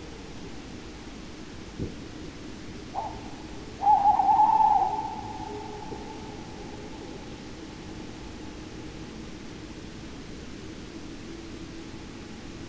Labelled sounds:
Tawny Owl (Strix aluco)
- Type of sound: song